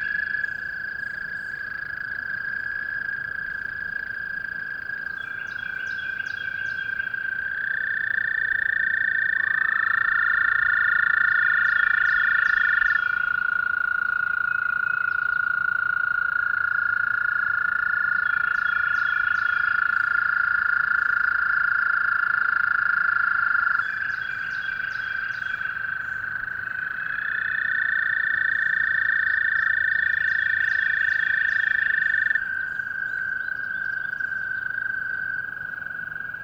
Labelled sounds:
American Toad (Anaxyrus americanus)
- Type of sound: advertisement call